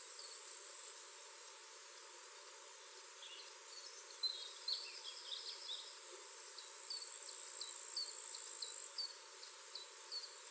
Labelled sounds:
European Robin (Erithacus rubecula)
- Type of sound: song